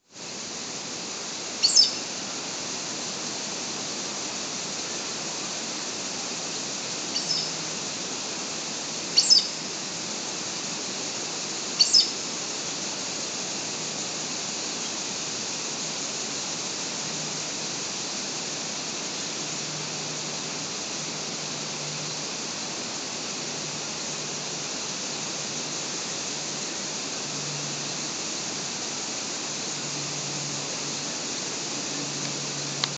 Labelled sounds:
Chestnut-eared Aracari (Pteroglossus castanotis)
- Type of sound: call
- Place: Santa María, Boyacá, Colombia
- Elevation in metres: 800
- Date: 2016-04-22 09:00